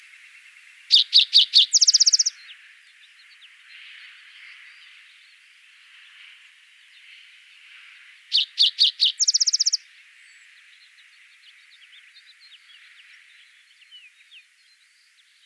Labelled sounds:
Spotted Towhee (Pipilo maculatus)
- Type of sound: song
- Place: Littleton, Jefferson County, Colorado, United States
- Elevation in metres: 1700
- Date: 2014-04-06 07:00